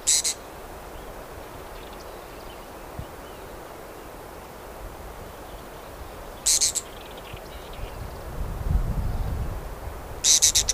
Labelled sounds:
Plain-mantled Tit-Spinetail (Leptasthenura aegithaloides)